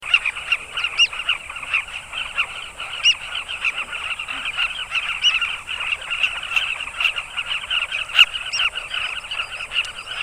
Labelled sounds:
Southern Carmine Bee-eater (Merops nubicoides)
- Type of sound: call
- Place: South Luangwa National Park Kapamba, Zambia
- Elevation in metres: 510
- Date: 2006-10-26 05:30
- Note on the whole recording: Large breeding colony of about 300 pairs